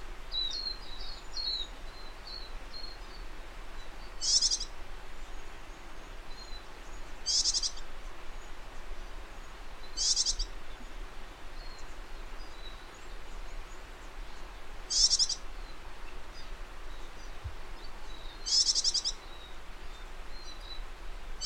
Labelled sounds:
Silvereye (Zosterops lateralis)
- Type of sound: call